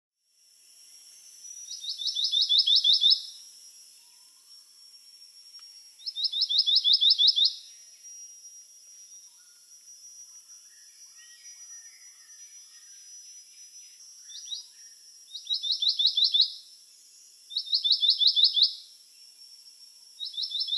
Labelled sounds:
Black-naped Monarch (Hypothymis azurea)
- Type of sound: song
- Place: Swamp loop. Taman Negara, Pahang, Malaysia
- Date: 2014-06-06 07:15